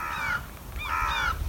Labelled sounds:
Carrion Crow (Corvus corone)
- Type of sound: alarm call, call
- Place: Home, Highland Council, Scotland, United Kingdom
- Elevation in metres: 70
- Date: 2020-04-13 16:00